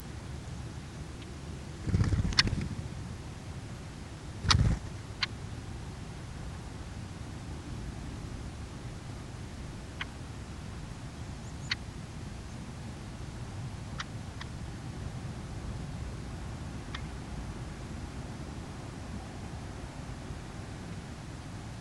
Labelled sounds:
Northern Wheatear (Oenanthe oenanthe)
- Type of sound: call
- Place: Tory Island, County Donegal, County Donegal, Ireland
- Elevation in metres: 10
- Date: 2021-09-13 07:00